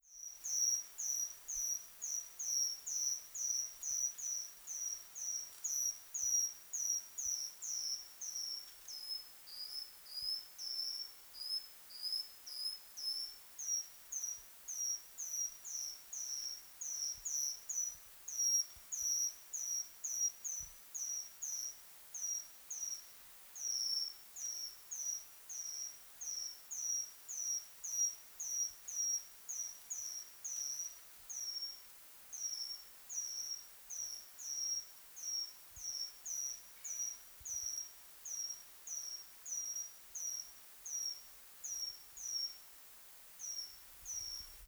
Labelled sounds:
Spotted Forktail (Enicurus maculatus)
- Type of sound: alarm call
- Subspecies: guttatus
- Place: Yaan, Sichuan, China
- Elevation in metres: 1700
- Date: 2023-01-10 11:28